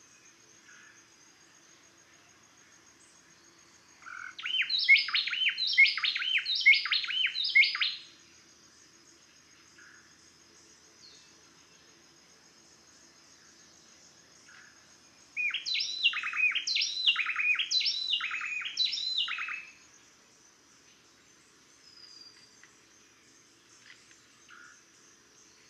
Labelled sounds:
Bay Wren (Cantorchilus nigricapillus)
- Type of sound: song